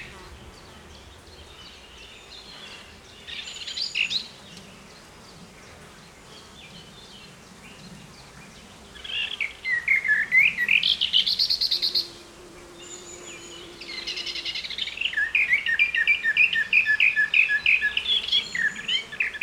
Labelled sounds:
Garden Warbler (Sylvia borin)